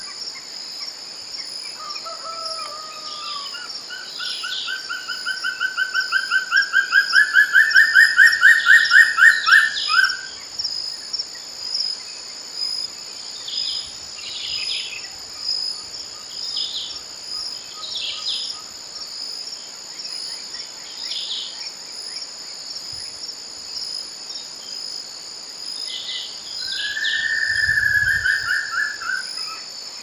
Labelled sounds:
Buff-throated Woodcreeper (Xiphorhynchus guttatus)
- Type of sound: song
- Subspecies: guttatoides
- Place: Estreito, Maranhão Fazenda Posse, Brazil
- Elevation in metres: 300
- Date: 2019-07-16 7:18